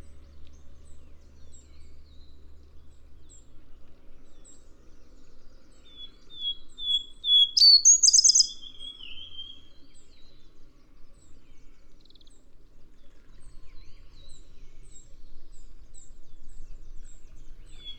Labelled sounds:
Indian Blue Robin (Larvivora brunnea)
- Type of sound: song